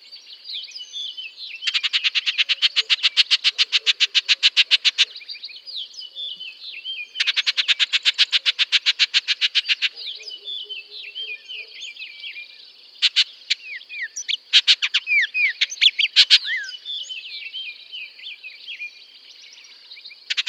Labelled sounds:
Bullock's Oriole (Icterus bullockii)